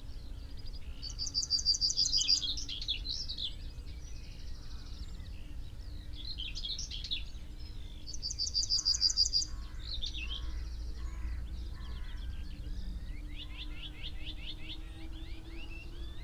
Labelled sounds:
Common Whitethroat (Curruca communis)
- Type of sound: song